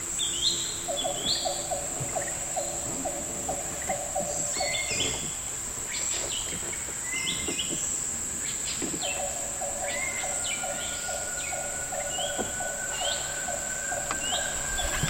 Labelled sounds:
Bronzed Drongo (Dicrurus aeneus)
- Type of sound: song
- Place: Menanggol tributary, Lower Kinabatangan River, Sabah, Borneo, Malaysia
- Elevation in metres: 10
- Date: 2013-08-21 08:00